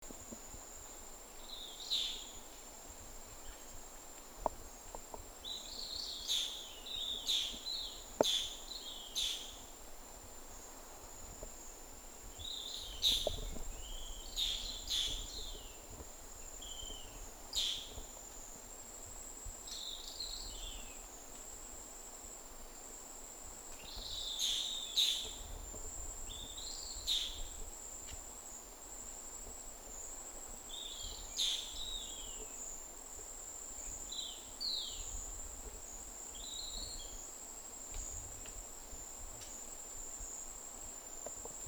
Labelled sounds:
Red-headed Manakin (Ceratopipra rubrocapilla)
- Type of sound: display
- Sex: male
- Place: Sucupira - Santa Cruz Cabrália, Bahia, Brazil
- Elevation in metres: 80
- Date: 2013-10-16 07:00
- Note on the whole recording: FCF01073 - Fonoteca Casa da Floresta